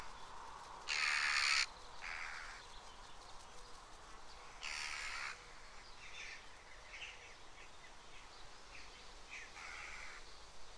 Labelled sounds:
Western Jackdaw (Coloeus monedula)
- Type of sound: alarm call
- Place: Fronsac, Haute-Garonne, Occitanie, France
- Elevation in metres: 500
- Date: 2020-06-23 11:59
- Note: Recorded with Tascam DR05 and Dodotronic AOM5024L parabole. In flight